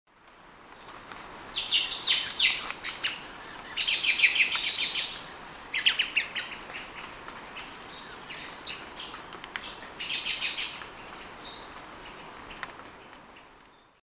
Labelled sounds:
Ochre-breasted Tanager (Chlorothraupis stolzmanni)
- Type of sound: call
- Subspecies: dugandi
- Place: Esmeraldas: Río Negro Chico, S of Alto Tambo, Ecuador
- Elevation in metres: 1100
- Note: Moore et al. 2013: Bird Sounds of Ecuador DVD Territorial dispute